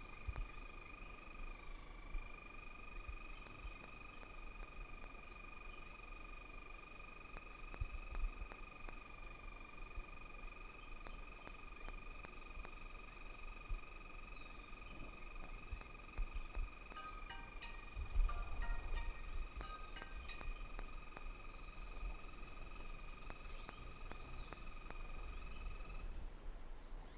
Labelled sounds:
Spillmann's Tapaculo (Scytalopus spillmanni)